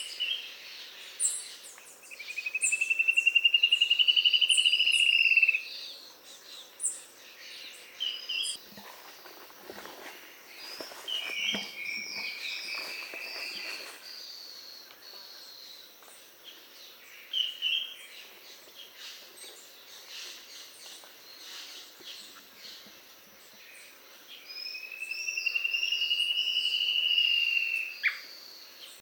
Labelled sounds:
Spot-backed Antshrike (Hypoedaleus guttatus)
- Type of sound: song